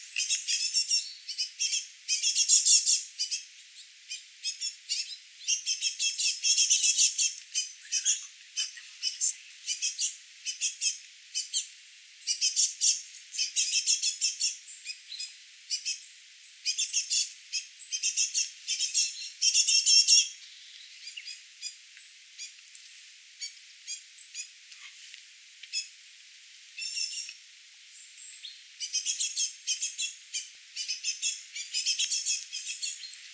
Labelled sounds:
Great Tit (Parus major)
- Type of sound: begging call
- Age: juvenile
- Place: Gmina Białowieża, hajnowski, podlaskie, Poland
- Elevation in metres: 180
- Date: 2016-07-18 19:00